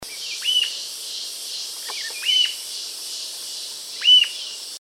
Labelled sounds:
Rufous-tailed Jacamar (Galbula ruficauda)
- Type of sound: call
- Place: Mata do Crasto, Município de Santa Luzia do Itanhy, Sergipe, Brazil
- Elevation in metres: 0
- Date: 2004-03-18 07:33
- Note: restinga scrub